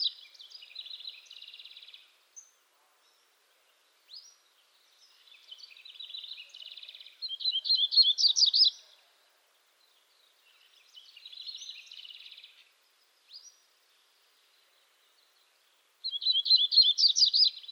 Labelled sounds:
Audubon's Warbler (Setophaga auduboni)
- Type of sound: song